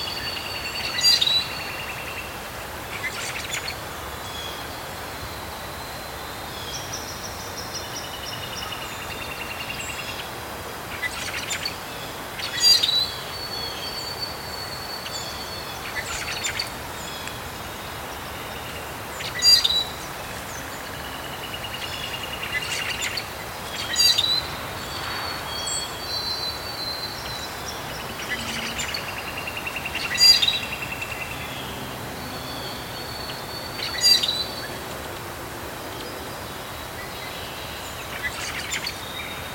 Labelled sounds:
Rusty Blackbird (Euphagus carolinus)
- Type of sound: song